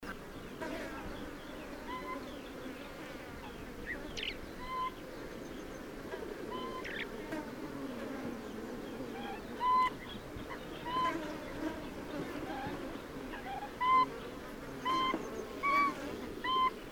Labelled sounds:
Siberian Crane (Leucogeranus leucogeranus)
- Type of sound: flight call
- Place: Chuluunkhoroot, Dornod, Mongolia
- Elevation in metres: 650
- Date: 2015-06-19 12:00
- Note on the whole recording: We found group of 24 immature birds in area. Age 2-3cy. In recording at first is call of three Siberian, then joined three ind more and in the end joined three Common Cranes-so nice to compare. Call is easy to identify. See Brazil: Birds of East Asia: soft musical koonk-koonk in flight , higher pitched than other cranes. It is trumpeter-like, quite silent